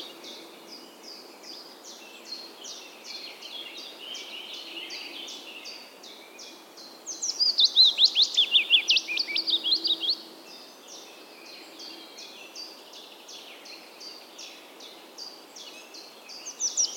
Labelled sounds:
Willow Warbler (Phylloscopus trochilus)
- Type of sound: song